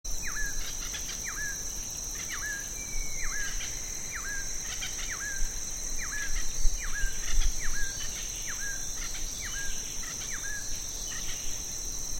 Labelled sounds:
Yellow-billed Cacique (Amblycercus holosericeus)
- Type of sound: song
- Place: Finca La Sierra, Santa Rita de Copán, Honduras
- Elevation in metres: 750
- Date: 2015-10-10 09:00